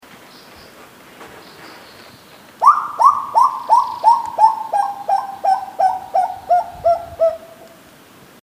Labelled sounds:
Black-throated Huet-huet (Pteroptochos tarnii)
- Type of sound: song
- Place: Parque Puyehue, Chile
- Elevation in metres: 750
- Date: 2013-11-03 19:30